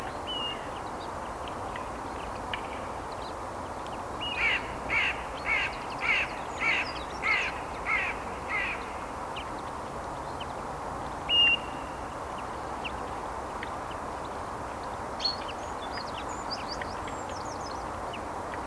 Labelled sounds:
European Golden Plover (Pluvialis apricaria)
- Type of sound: flight call
- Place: Davron, Yvelines, Île-de-France, France
- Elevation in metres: 110
- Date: 2021-10-17 09:00